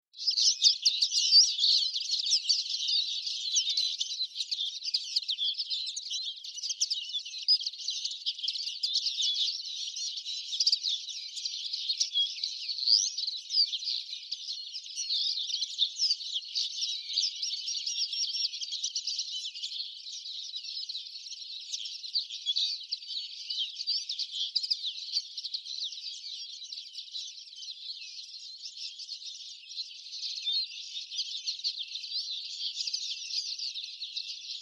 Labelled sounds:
Common Linnet (Linaria cannabina)
- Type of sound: call
- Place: Voorhaven Zeebrugge, West-Vlaanderen, Belgium
- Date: 2007-11-02 11:15
- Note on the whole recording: Large group